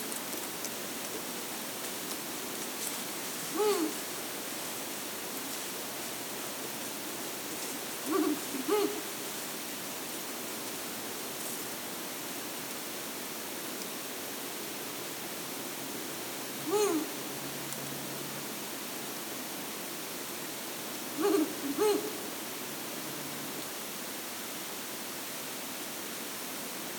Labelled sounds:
Ural Owl (Strix uralensis)
- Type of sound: male song(compound hooting)